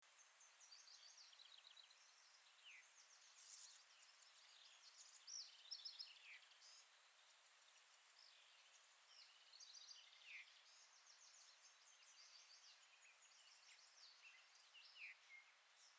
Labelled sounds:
Veery (Catharus fuscescens)
- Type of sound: call, song
- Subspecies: salicicola
- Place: Hohnholz Lakes SWA, Larimer County, Colorado, United States
- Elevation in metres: 2400
- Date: 2016-06-25 09:30
- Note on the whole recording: Calling and then singing (song starts at 0:24) from concealed perch in willows (woody shrubs) adjacent to the Laramie River. Original recording filtered